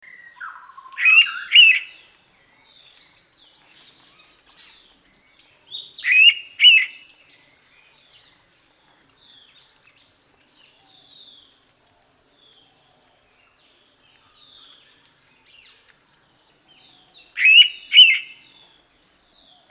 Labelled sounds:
Indian Pitta (Pitta brachyura)
- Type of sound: song
- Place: Udawalawe National Park, Sri Lanka
- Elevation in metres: 90
- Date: 2014-04-01 10:20